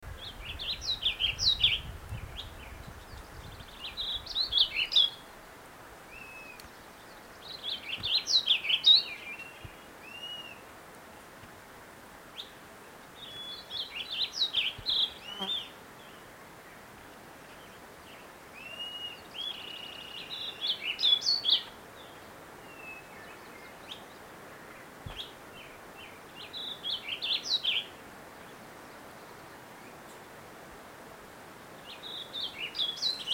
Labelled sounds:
Warbling Vireo (Vireo gilvus)
- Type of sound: song
- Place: Arizona (near Hereford), Cochise County, Arizona, United States
- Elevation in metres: 2300
- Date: 2017-06-10 11:30
- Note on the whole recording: Pine fir woodland with Riparian creek and trees. Bird was singing in the upper canopy and appeared to have a mate